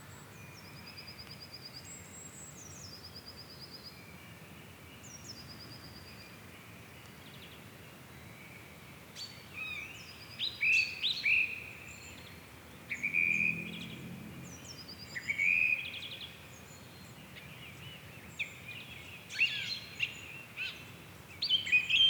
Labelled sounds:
Song Thrush (Turdus philomelos)
- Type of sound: song